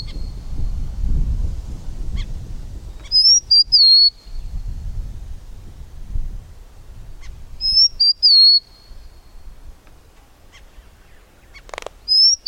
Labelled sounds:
Rufous-naped Lark (Mirafra africana)
- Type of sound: song